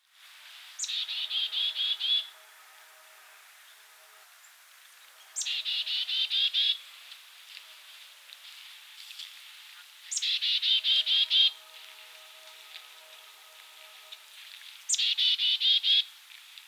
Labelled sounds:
Black-capped Chickadee (Poecile atricapillus)
- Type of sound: call
- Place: Millcreek Township (near Erie), Erie County, Pennsylvania, United States
- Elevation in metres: 200
- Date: 2017-01-02 13:17
- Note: A Black-capped Chickadee at the intersection of the B Trail and Dead Pond Trail